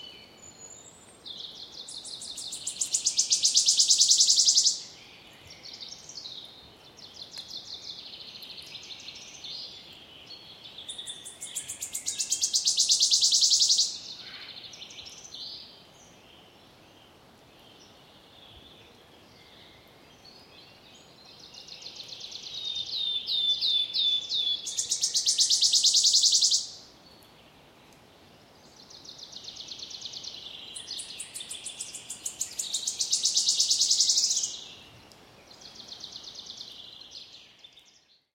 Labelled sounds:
Wood Warbler (Phylloscopus sibilatrix)
- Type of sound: song